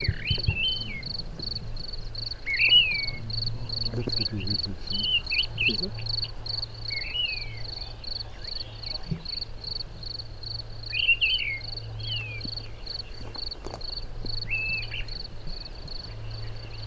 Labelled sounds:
Mistle Thrush (Turdus viscivorus)
- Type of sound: song
- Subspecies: viscivorus
- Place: Aumelas, Hérault, Occitanie, France
- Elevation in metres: 240
- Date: 2019-05-15 09:30
- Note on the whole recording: wildtronics mono amplified DR05 tascam weird song, but probably T viscivorus. the timbre is like viscivorus